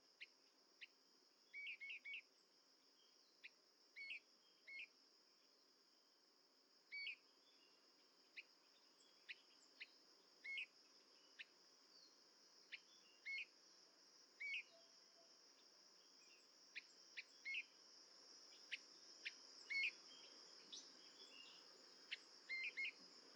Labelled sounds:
Blue-winged Minla (Actinodura cyanouroptera)
- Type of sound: call
- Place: Pak Sha O, Sai Kung District, New Territories, Hong Kong, China
- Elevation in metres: 70
- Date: 2017-09-11 07:00